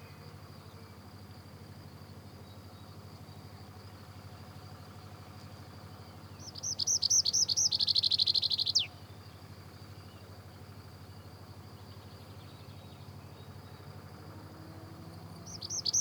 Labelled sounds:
Tree Pipit (Anthus trivialis)
- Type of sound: song